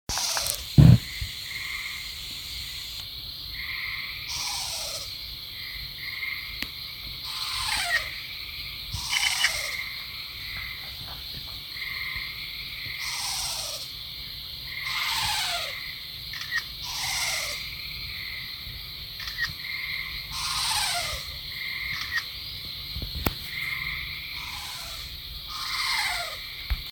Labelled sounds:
Eastern Screech Owl (Megascops asio)
- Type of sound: call
- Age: juvenile
- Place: Three Creeks Township (near Columbia), Boone County, Missouri, United States
- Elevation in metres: 220
- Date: 2020-05-31 20:45
- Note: Listening for whip-poor-wills heard this call. Tracked it down and saw the fledgling [eastern] screech owl sitting on a branch. A second one later flew in. Camera clicking heard in background of recording